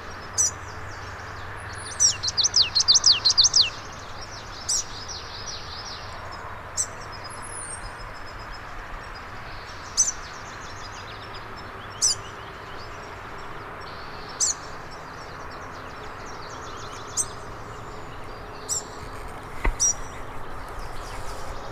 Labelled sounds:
Brown-headed Cowbird (Molothrus ater)
- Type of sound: call